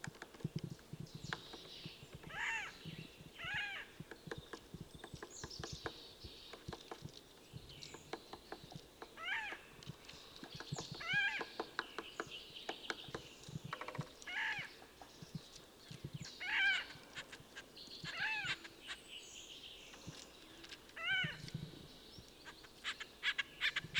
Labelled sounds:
Acorn Woodpecker (Melanerpes formicivorus)